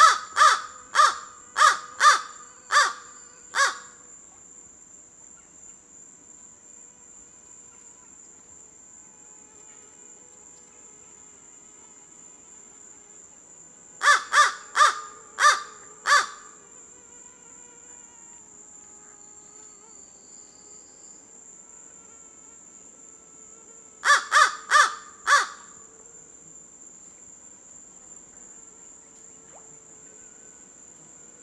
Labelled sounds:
American Crow (Corvus brachyrhynchos)